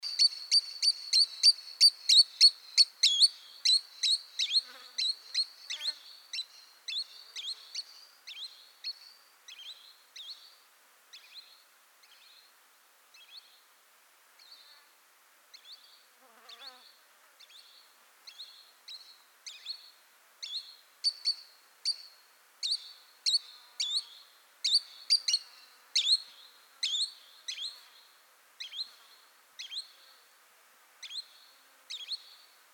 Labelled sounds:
Green Sandpiper (Tringa ochropus)
- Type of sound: flight call
- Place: Al Hajar, Wadi Rabigh, Makkah Province, Saudi Arabia
- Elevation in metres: 100
- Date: 2021-12-08 10:32